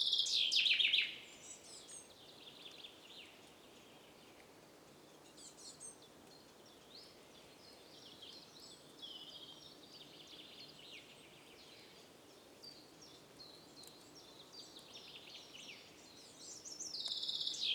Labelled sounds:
Common Chaffinch (Fringilla coelebs)
- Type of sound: song